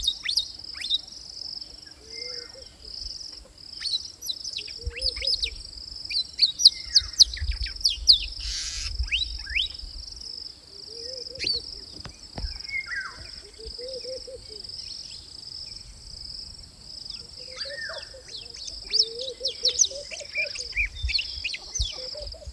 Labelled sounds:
African Pied Wagtail (Motacilla aguimp)
- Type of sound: song